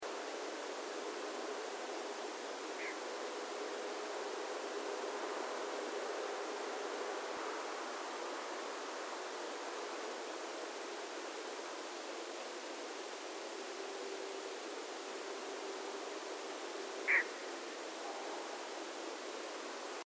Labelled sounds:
Little Bittern (Ixobrychus minutus)
- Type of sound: call, flight call, nocturnal flight call
- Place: Mortel, Mook en Middelaar, Limburg, Netherlands
- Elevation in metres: 20
- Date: 2020-05-08 03:54